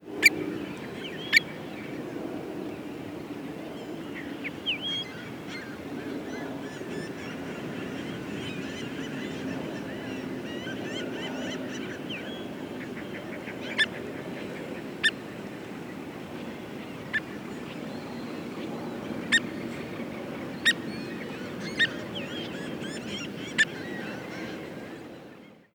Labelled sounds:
American Oystercatcher (Haematopus palliatus)
- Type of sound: alarm call
- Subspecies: palliatus
- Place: Lima, Lima, Lima, Peru
- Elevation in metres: 0
- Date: 2015-03-01 11:00
- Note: Sennheiser ME66 +FEL 3.5 MX + Sony M10; high-pass filter (750Hz, 6dB)